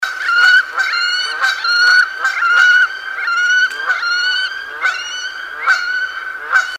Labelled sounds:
Wood Duck (Aix sponsa)
- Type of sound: call
- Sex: female
- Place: Valley Forge National Historic Park (near Phoenixville), Montgomery, Pennsylvania, United States
- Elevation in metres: 20
- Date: 2014-03-16 09:09